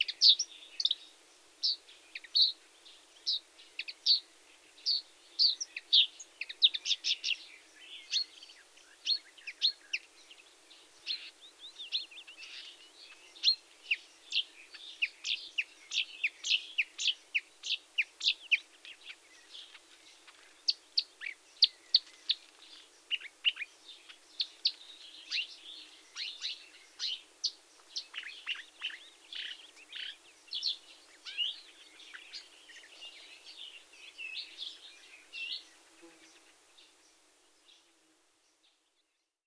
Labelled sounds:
Marsh Warbler (Acrocephalus palustris)
- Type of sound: song